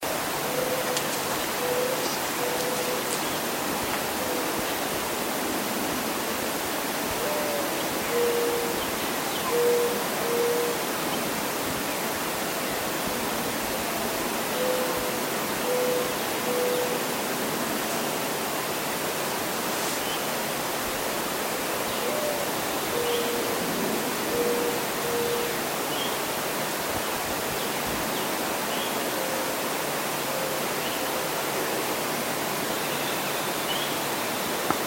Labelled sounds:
Mourning Dove (Zenaida macroura)
- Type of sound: song
- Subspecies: carolinensis
- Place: Croton Point Park, Croton-on-Hudson, Westchester County, New York, United States
- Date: 2013-03-24 15:00